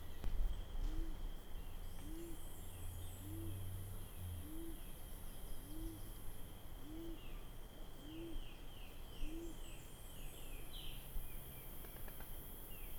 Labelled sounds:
Band-tailed Pigeon (Patagioenas fasciata)
- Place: Villamaría, Caldas, Colombia
- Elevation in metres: 2500
- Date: 2021-01-20 06:30